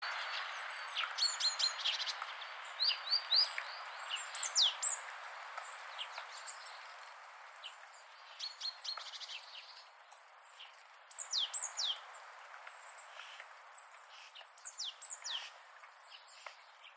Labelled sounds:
Great Tit (Parus major)
- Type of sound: call
- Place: Mława (near Mlawa), Mława County, Masovian Voivodeship, Poland
- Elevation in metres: 140
- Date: 2013-01-31 12:30
- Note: Calls from a migrant flock Parus major